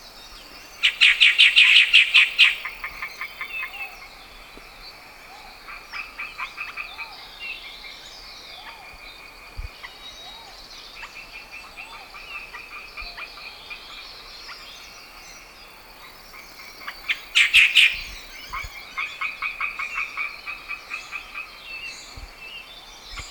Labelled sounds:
Northern Golden Bulbul (Hypsipetes longirostris)
- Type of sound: call